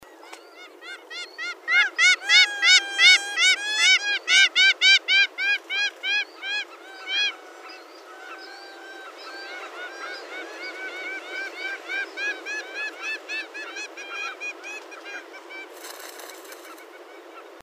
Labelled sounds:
Belcher's Gull (Larus belcheri)
- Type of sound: call
- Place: Pantanos de Villa, Lima, Peru
- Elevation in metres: 0
- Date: 2009-11-29 11:00